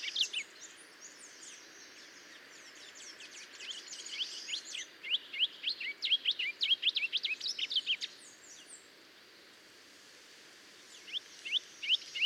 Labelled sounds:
Chiriqui Yellowthroat (Geothlypis chiriquensis)
- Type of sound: song